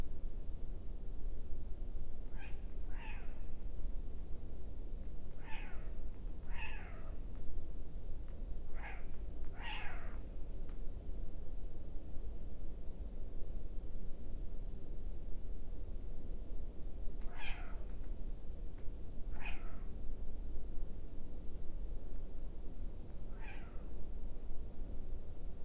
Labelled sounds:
Short-eared Owl (Asio flammeus)
- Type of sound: alarm call, flight call, nocturnal flight call
- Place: Ballum, Ameland, Friesland, Netherlands
- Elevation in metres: 0
- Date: 2023-10-10 03:30